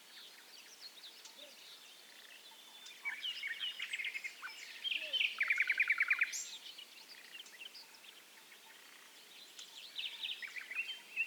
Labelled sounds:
Common Nightingale (Luscinia megarhynchos)
- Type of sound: song